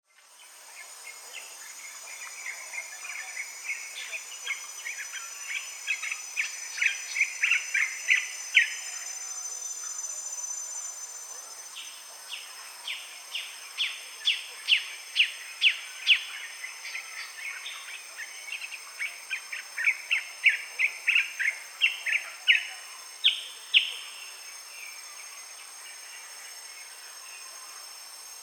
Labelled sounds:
Yellow-whiskered Greenbul (Eurillas latirostris)
- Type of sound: call, song
- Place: School Trail, Ruhija, Bwindi Impenetrable Forest, Uganda
- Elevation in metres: 2300
- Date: 2015-02-26 16:23